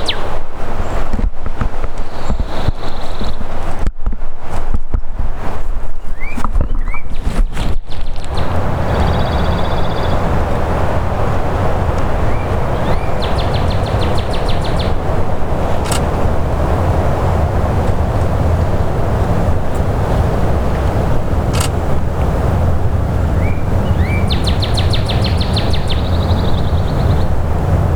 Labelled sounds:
Northern Cardinal (Cardinalis cardinalis)